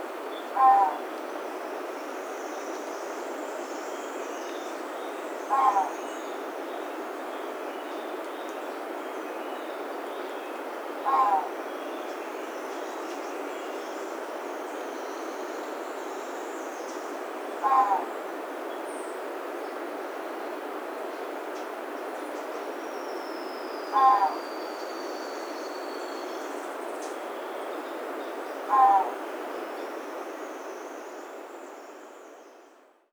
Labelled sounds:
Broad-billed Motmot (Electron platyrhynchum)
- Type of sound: song
- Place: Mindo Cordillera San Lorenzo, Ecuador
- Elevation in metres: 1500
- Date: 2023-01-07 08:00